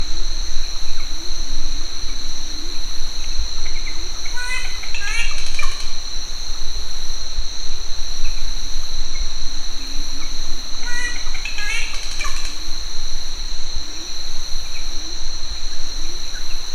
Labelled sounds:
Spangled Drongo (Dicrurus bracteatus)
- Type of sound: call
- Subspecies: carbonarius
- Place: Sudest Island, Milne Bay Province, Papua New Guinea
- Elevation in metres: 100
- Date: 2012-11-21 06:30
- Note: Four individuals were interacting in the lower canopy